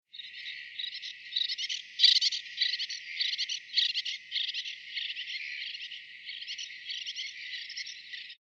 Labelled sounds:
Little Tern (Sternula albifrons)
- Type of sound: call
- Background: (Achtergrond: Kokmeeuw)
- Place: Voorhaven Zeebrugge, West-Vlaanderen, Belgium
- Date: 2007-05-25 09:00